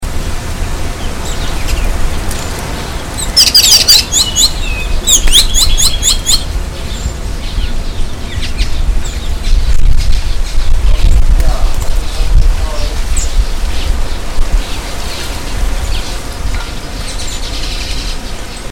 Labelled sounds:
Carib Grackle (Quiscalus lugubris)
- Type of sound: song
- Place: Cabo de la Vela (Guajira), Colombia
- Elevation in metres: 50
- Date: 2005-07-26 08:00